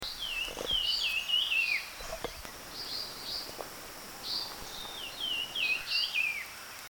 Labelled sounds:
Brown-cheeked Fulvetta (Alcippe poioicephala)
- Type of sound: song
- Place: Molem National Park, Goa, India
- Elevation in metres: 70
- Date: 2010-01-11 10:00